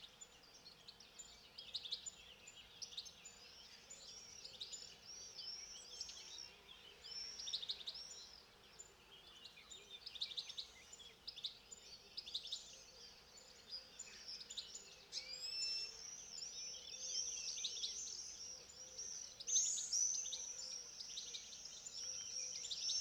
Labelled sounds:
Common Swift (Apus apus)
- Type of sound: flight call